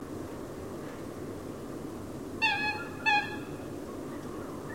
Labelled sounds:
Eurasian Coot (Fulica atra)
- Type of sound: call, flight call, nocturnal flight call
- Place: Driel, Overbetuwe, Gelderland, Netherlands
- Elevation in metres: 10
- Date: 2019-02-25 00:30